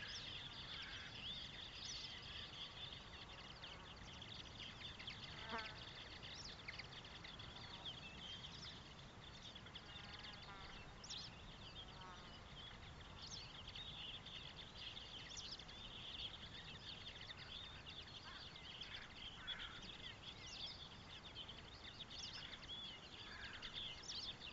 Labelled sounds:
Common Linnet (Linaria cannabina)